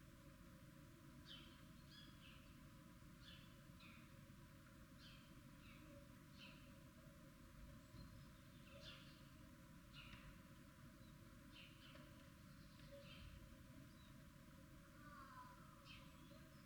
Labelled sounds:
House Sparrow (Passer domesticus)